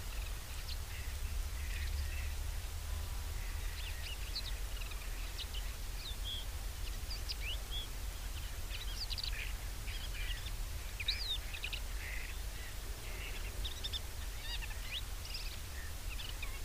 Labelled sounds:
Crested Lark (Galerida cristata)